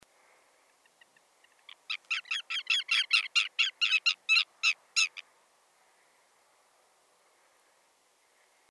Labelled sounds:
Andean Lapwing (Vanellus resplendens)
- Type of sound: alarm call
- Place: Huarochirí, Junín, Peru
- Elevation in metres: 4800
- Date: 2015-07-15 11:00
- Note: Alarm calls from a pair on peat bog as I approached